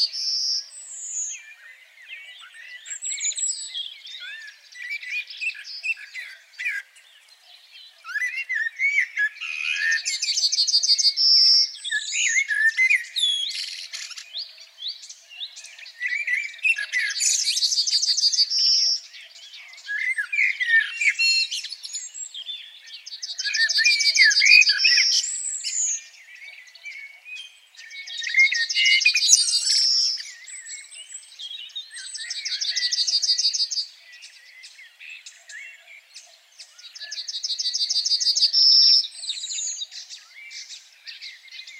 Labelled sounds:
Yellowhammer (Emberiza citrinella)
- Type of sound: song